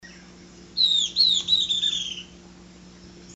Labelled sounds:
Grey-breasted Flycatcher (Lathrotriccus griseipectus)
- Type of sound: call
- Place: El Tutumo, Peru
- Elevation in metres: 350
- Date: 2009-12-18 8:00